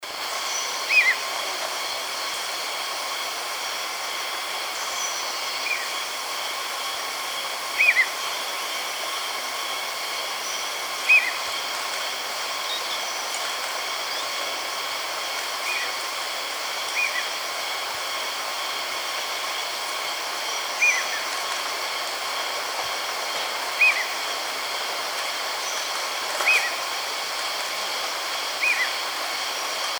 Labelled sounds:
Sulawesi Serpent Eagle (Spilornis rufipectus)
- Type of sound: flight call
- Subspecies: rufipectus
- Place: Tambun, West Dumoga, North Sulawesi, Indonesia
- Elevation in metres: 160
- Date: 2014-08-20 08:56
- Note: Same individual as on XC196419